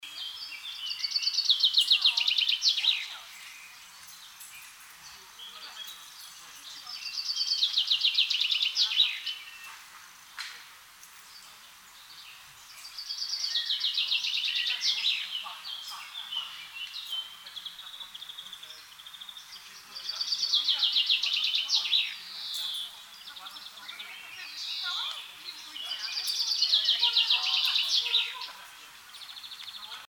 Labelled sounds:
Common Chaffinch (Fringilla coelebs)
- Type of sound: song
- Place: Fürstenfeldbruck, Oberbayern, Bayern, Germany
- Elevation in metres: 500
- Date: 2017-06-20 19:30